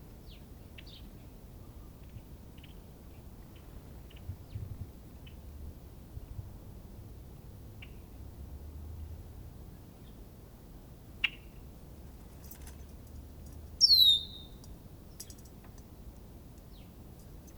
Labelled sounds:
Red-winged Blackbird (Agelaius phoeniceus)
- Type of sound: call